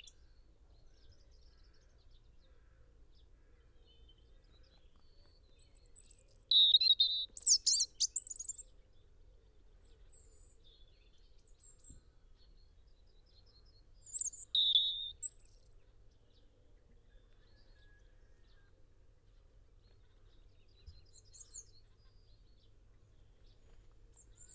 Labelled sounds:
European Robin (Erithacus rubecula)
- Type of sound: song